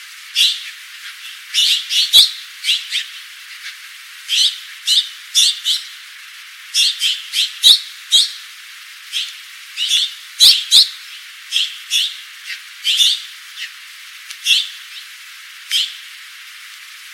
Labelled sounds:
Mexican Jay (Aphelocoma wollweberi)
- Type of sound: call
- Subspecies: arizonae
- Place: Horton Creek, Tonto National Forest, Gila County, Arizona, United States
- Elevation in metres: 1800
- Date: 2015-11-22 12:00